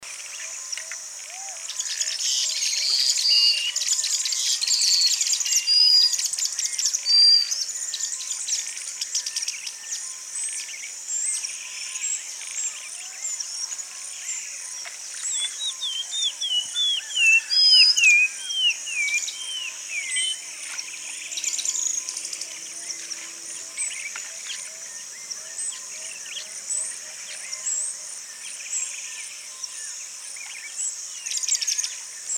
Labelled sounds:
Thick-billed Weaver (Amblyospiza albifrons)
- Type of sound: call, song
- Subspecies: unicolor
- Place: Dakacha general Area, Kilifi County, Kenya
- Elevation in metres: 50
- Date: 2018-12-06 07:17
- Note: At a nest in emergent vegeation (rushes, probably) on a small lake